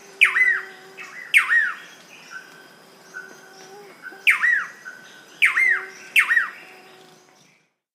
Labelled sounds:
Blue Manakin (Chiroxiphia caudata)
- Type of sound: call
- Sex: male
- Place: Reserva Ecológica de Guapi Açu (REGUA), RJ, Brazil
- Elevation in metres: 30
- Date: 2015-10-28